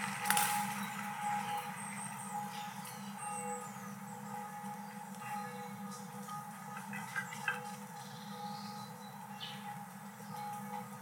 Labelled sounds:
Great Tit (Parus major)